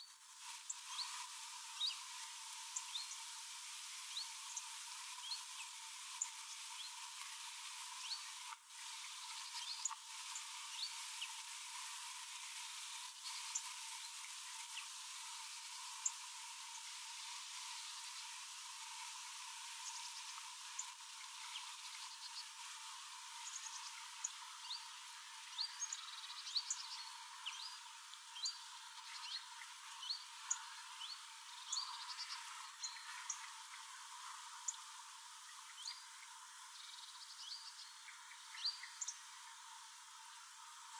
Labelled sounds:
Yellowhammer (Emberiza citrinella)
- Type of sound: call
- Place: Bobingen / Schwettinger -in Bayern, Germany
- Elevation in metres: 516
- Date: 2021-09-19